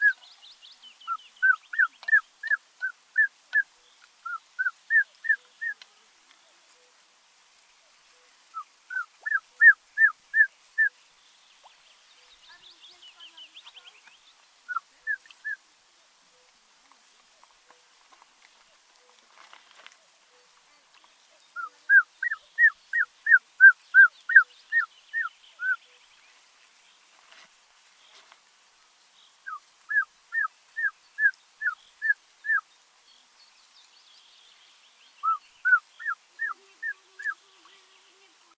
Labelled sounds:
Short-toed Snake Eagle (Circaetus gallicus)